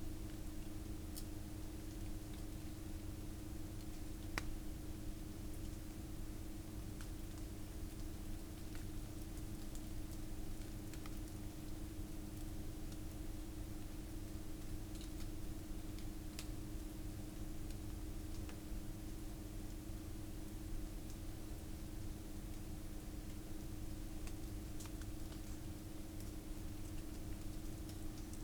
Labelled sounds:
Tawny Owl (Strix aluco)
- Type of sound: call